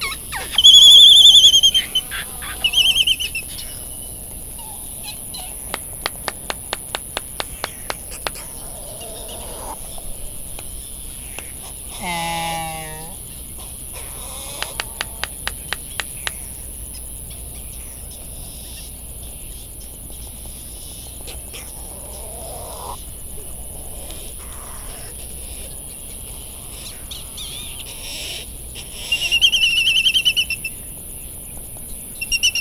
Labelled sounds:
Bonin Petrel (Pterodroma hypoleuca)